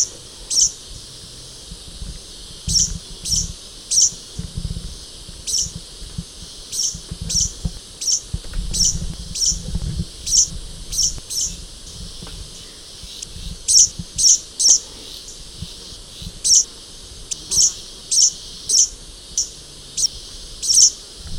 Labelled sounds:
Long-billed Hermit (Phaethornis longirostris)
- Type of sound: song